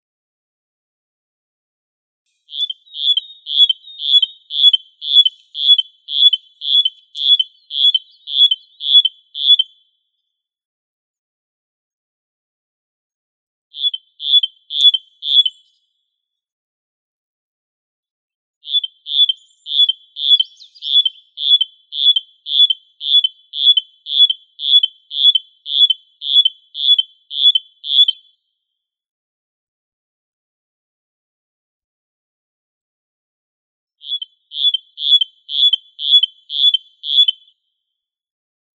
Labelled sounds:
Sichuan Bush Warbler (Locustella chengi)
- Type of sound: song
- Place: Lama Monastery, nr Wolong, Sichuan, China
- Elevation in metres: 2200
- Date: 2020-05-03 17:30